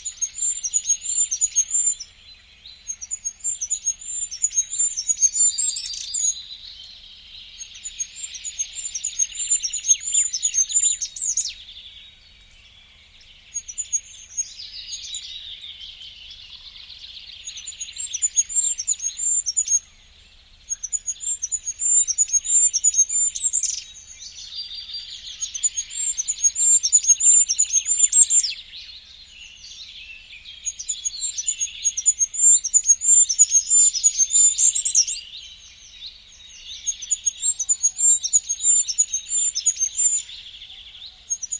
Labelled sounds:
Goldcrest (Regulus regulus)
- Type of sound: song